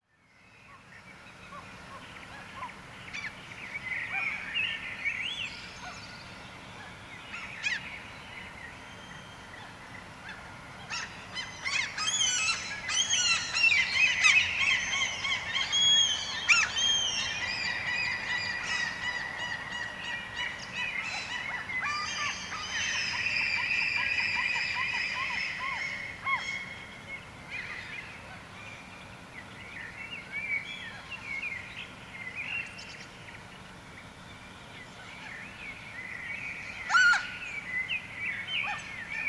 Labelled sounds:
Common Gull (Larus canus)
- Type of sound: call, flight call
- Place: Nyköping, Nyköping Municipality, Södermanlands län, Sweden
- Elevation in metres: 10
- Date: 2022-06-10